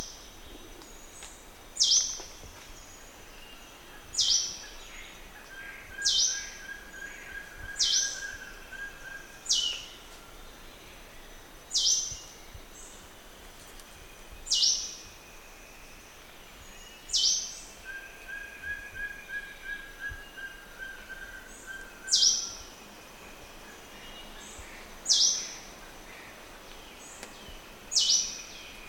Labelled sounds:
White-winged Shrike-Tanager (Lanio versicolor)
- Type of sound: song
- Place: Parauapebas, State of Pará, Brazil
- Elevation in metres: 700
- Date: 2022-04-16 07:30